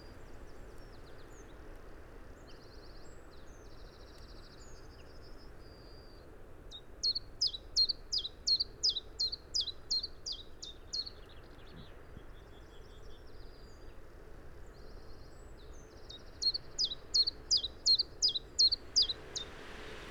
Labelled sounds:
Common Chiffchaff (Phylloscopus collybita)
- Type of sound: song